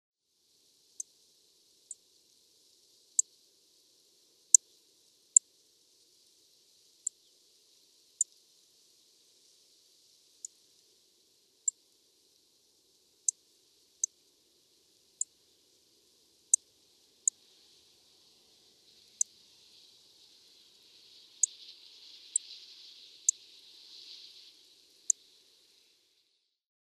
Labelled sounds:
Savannah Sparrow (Passerculus sandwichensis)
- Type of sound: call
- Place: Road Nome to Safety Sound, Nome, Alaska, United States
- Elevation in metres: 10
- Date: 2016-05-30 16:00